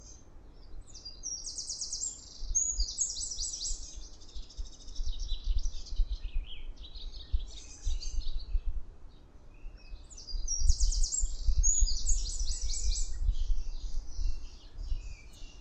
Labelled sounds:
Eurasian Wren (Troglodytes troglodytes)
- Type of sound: song
- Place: Avenida Artur Soares, São Vicente, Braga, Portugal
- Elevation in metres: 180
- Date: 2023-05-31 10:59